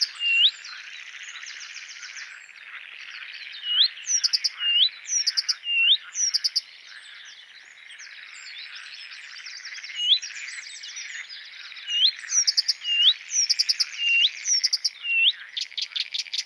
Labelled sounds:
Blyth's Reed Warbler (Acrocephalus dumetorum)